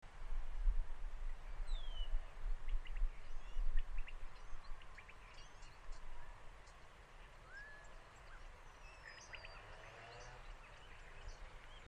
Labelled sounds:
Common Quail (Coturnix coturnix)
- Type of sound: call
- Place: Ponta da Piedade (near Lagos), Lagos, Faro, Portugal
- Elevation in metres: 20
- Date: 2015-08-16 19:26